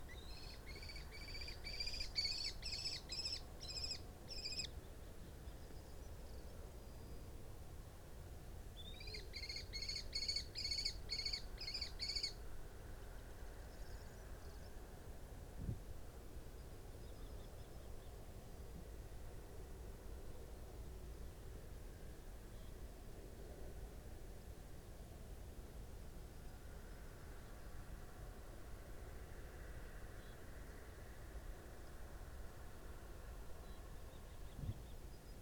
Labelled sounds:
Common Kestrel (Falco tinnunculus)
- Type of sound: call
- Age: juvenile
- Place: Ryedale District (near West Lutton), North Yorkshire, England, United Kingdom
- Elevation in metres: 120
- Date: 2014-07-21 06:51
- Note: Kestrel calls ... not filtered ... parabolic ... background noise ... juvenile bird